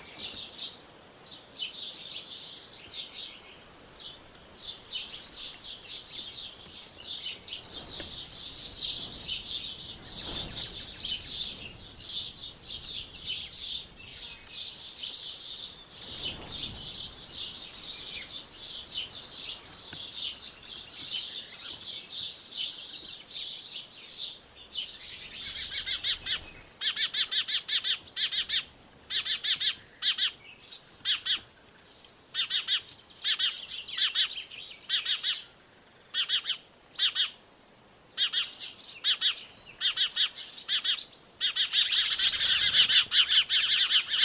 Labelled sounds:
House Sparrow (Passer domesticus)